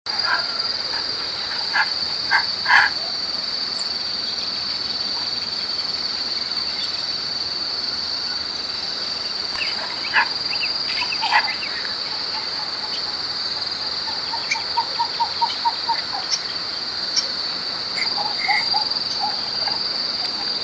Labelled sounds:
Bare-faced Ibis (Phimosus infuscatus)
- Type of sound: song
- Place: Piscicultura - Goiânia, Goiânia, Goiás, Brazil
- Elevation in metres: 700
- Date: 2018-06-01 8:40